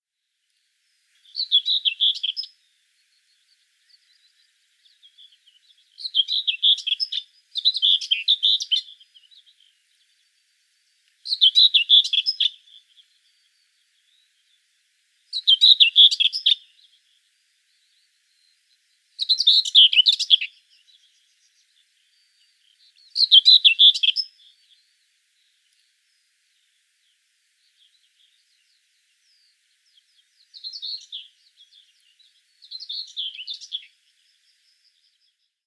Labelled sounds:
Common Whitethroat (Curruca communis)
- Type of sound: song
- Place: Bruenkendorf, Hoehbeck, Niedersachsen, Germany
- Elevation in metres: 15
- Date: 2012-07-05